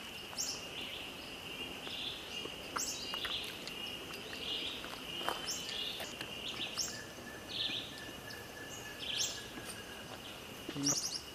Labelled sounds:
Sao Paulo Tyrannulet (Phylloscartes paulista)
- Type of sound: call
- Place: PN Iguacu, Parana state, Brazil
- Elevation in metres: 220
- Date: 2023-11-21 9:40